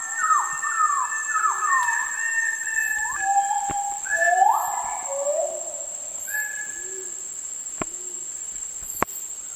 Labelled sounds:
Magnificent Riflebird (Ptiloris magnificus)
- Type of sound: song
- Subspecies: magnificus
- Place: Boys Town Road, Kiunga, Western Province, Papua New Guinea
- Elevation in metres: 50
- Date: 2019-09-08 10:30
- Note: Calls from single individual at 0:03 after initial calls from Trumpet Manucode (?)